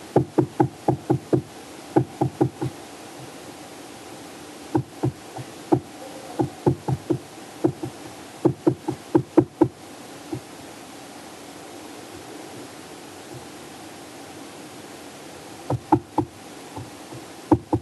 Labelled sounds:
Black Woodpecker (Dryocopus martius)
- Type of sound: drumming